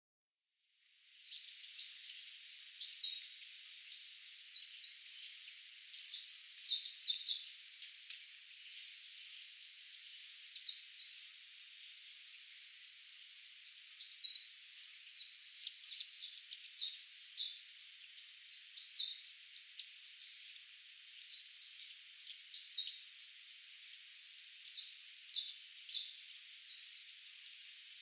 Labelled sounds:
Davison's Leaf Warbler (Phylloscopus intensior)
- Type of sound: song
- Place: Doi Inthanon National Park, Chiang Mai, Thailand
- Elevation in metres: 1600
- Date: 2014-12-05 17:30